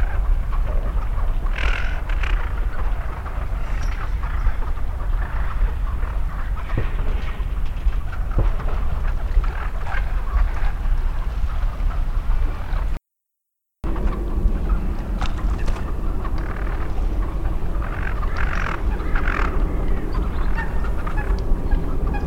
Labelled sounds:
Tufted Duck (Aythya fuligula)
- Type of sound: call